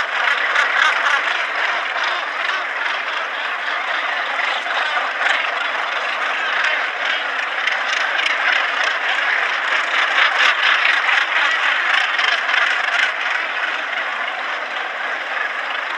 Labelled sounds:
Northern Gannet (Morus bassanus)
- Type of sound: call